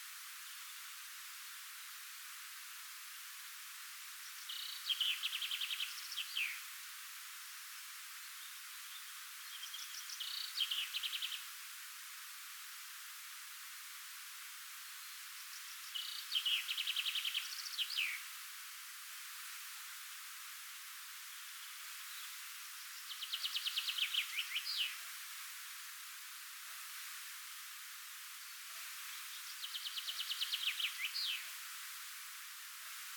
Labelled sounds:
Common Chaffinch (Fringilla coelebs)
- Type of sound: song